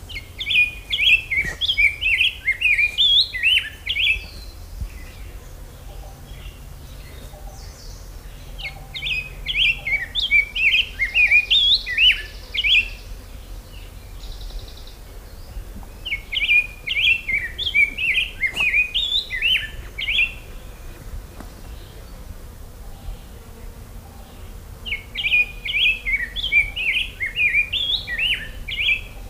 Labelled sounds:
Rose-breasted Grosbeak (Pheucticus ludovicianus)
- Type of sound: song